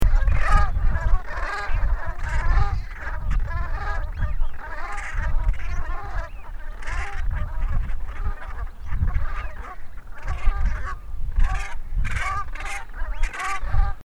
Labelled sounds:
Brant Goose (Branta bernicla)
- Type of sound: flight call
- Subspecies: bernicla
- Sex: female, male
- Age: adult, juvenile
- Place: Frampton Marsh, Lincolnshire, United Kingdom
- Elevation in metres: 10
- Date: 2022-10-22 08:00
- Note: Flight calls from flock just behind sea wall